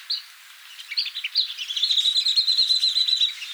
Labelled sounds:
Pygmy Nuthatch (Sitta pygmaea)
- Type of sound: call
- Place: Estes Park, Larimer County, Colorado, United States
- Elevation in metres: 2300
- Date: 2016-07-30 16:15
- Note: Demo recording for Camp Colorado